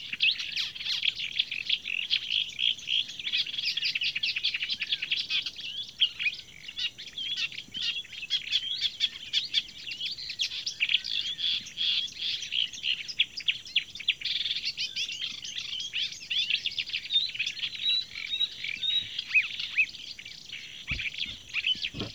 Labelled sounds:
Marsh Warbler (Acrocephalus palustris)
- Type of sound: song